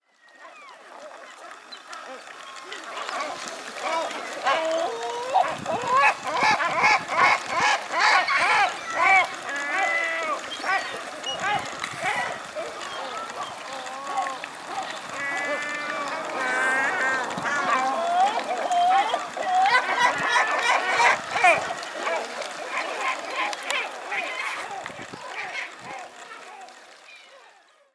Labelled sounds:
Great Black-backed Gull (Larus marinus)
- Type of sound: call
- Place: Vadso, Vadsø, Finnmark, Norway
- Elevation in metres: 30
- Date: 2009-06-24 09:00